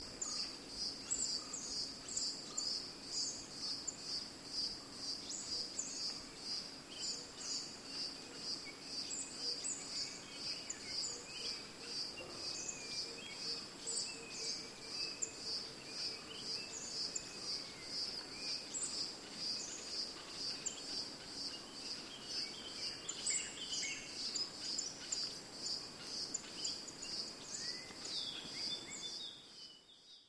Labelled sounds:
Fraser's Sunbird (Deleornis fraseri)
- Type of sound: call
- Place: Parc National du Banco, Ivory Coast
- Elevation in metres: 30
- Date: 2018-01-29 10:30
- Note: Calls from a small group foraging 5-6 meters from ground, in a rather open area (arboretum)